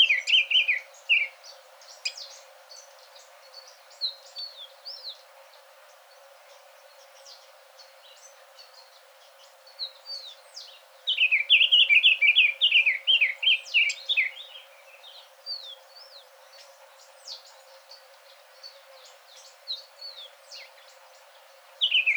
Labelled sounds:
Diademed Tanager (Stephanophorus diadematus)
- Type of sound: song